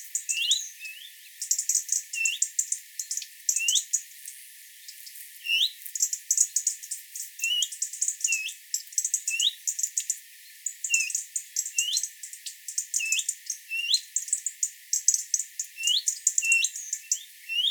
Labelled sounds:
Common Redstart (Phoenicurus phoenicurus)